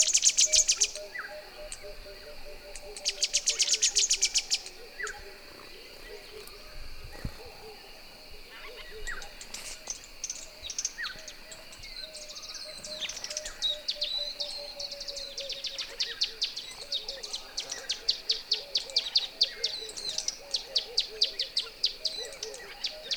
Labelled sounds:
Tawny-flanked Prinia (Prinia subflava)
- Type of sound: call